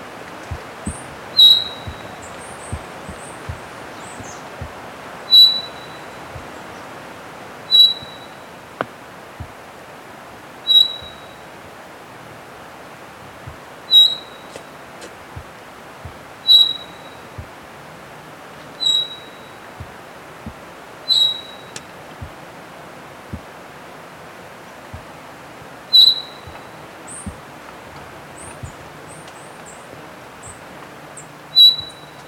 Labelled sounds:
Black-collared Jay (Cyanolyca armillata)
- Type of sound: call